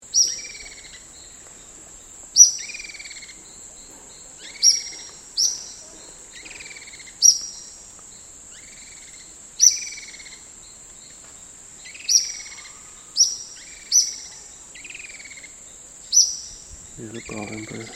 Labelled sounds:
Olive-faced Flatbill (Tolmomyias viridiceps)
- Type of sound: call, song
- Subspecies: castelnaudii
- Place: ExploNapo, Peru
- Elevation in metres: 110
- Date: 2008-11-28 10:00